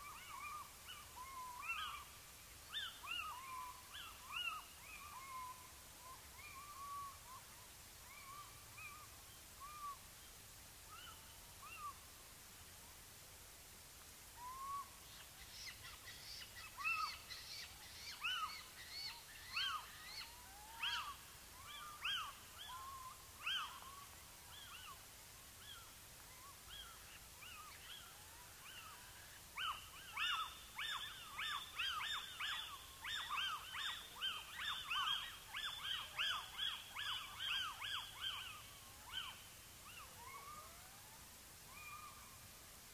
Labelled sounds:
Little Owl (Athene noctua)